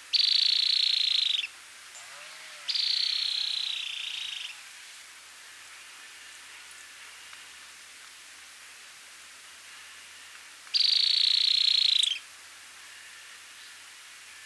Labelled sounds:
Tufted Tit-Tyrant (Anairetes parulus)